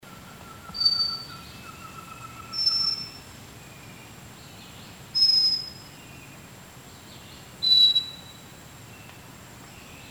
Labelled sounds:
Southern Nightingale-Wren (Microcerculus marginatus)
- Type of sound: song
- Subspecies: taeniatus
- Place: Pichincha: Río Guaycuyacu, Ecuador
- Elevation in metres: 510
- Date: 2015-02-17 15:42
- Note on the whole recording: Orchard in wet forest